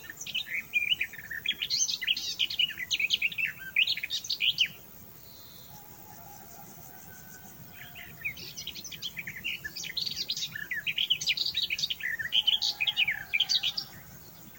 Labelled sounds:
Garden Warbler (Sylvia borin)
- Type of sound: song